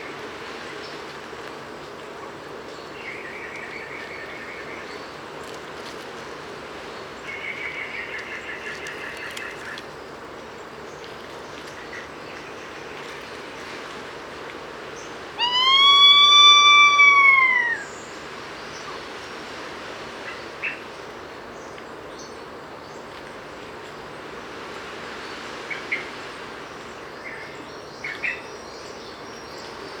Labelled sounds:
Philippine Megapode (Megapodius cumingii)
- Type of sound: song